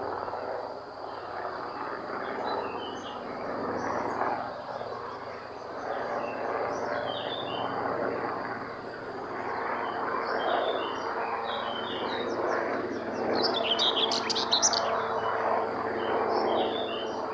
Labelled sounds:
Common Whitethroat (Curruca communis)